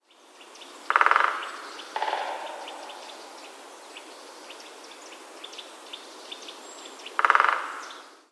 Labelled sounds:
Great Spotted Woodpecker (Dendrocopos major)
- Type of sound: drumming
- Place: Riesewohld, Dithmarschen, Schleswig-Holstein, Germany
- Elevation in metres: 50
- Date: 2008-02-13